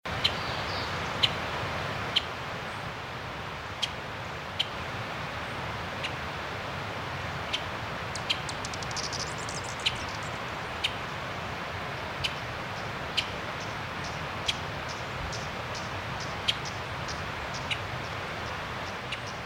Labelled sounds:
Tooth-billed Tanager (Piranga lutea)
- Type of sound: call
- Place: Bosque Cachil, Peru
- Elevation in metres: 2500
- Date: 2010-07-19 09:02
- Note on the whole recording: natural vocalizations, male